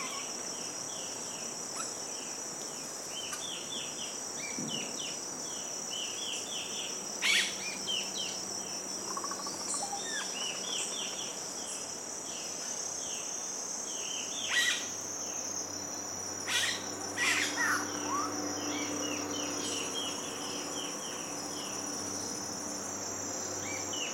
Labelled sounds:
Yellow-rumped Cacique (Cacicus cela)